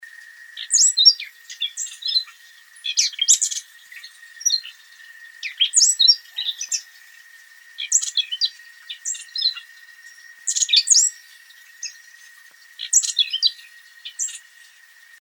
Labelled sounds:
Orange-billed Nightingale-Thrush (Catharus aurantiirostris)
- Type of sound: song
- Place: RNA Las Tangaras, Choco, Colombia
- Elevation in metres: 1700
- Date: 2013-03-25